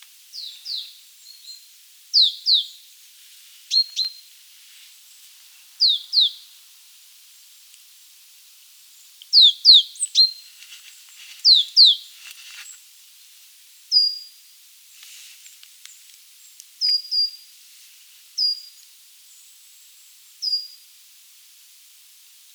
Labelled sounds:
Great Tit (Parus major)
- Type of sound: alarm call, call
- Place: Malzéville, Meurthe-et-Moselle, Grand Est, France
- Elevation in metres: 380
- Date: 2017-01-15 09:00